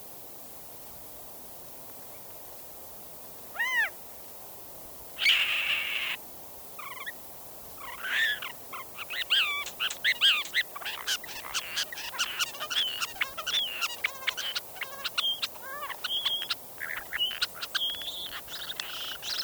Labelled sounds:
Common Starling (Sturnus vulgaris)